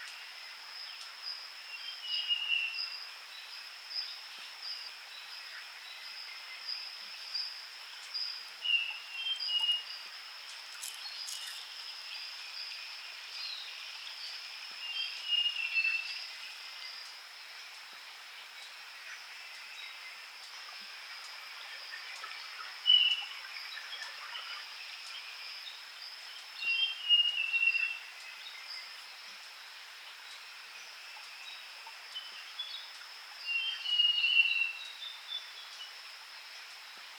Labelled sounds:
Grey-throated Tit-Flycatcher (Myioparus griseigularis)
- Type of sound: song